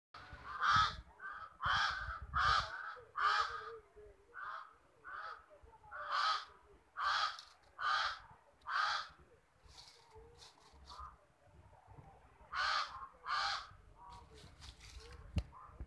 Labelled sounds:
Pied Crow (Corvus albus)
- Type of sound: call
- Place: ngaramtoni, arusha, Tanzania
- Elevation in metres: 1400
- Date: 2017-06-13 14:06
- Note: a bird calling a few metres above me